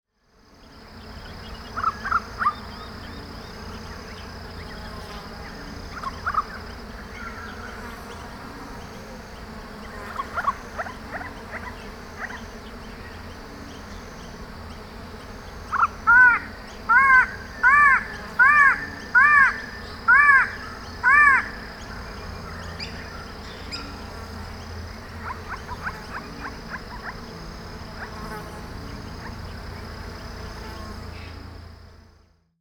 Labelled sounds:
Grey-crowned Babbler (Pomatostomus temporalis)
- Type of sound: call, song
- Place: Bimbi, New South Wales, Australia
- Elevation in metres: 480
- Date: 2021-10-08 09:30